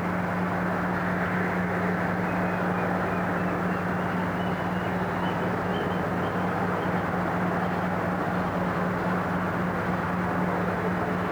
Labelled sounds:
Tawny Owl (Strix aluco)
- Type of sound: nocturnal flight call
- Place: Plaça Vila VNG - Catalunya, Spain
- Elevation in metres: 20
- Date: 2024-03-14 01:40